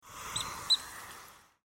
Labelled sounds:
Black-winged Stilt (Himantopus himantopus)
- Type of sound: call
- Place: Paul de Lagos, Lagos, Faro, Portugal
- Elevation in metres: 30
- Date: 2022-08-24 12:27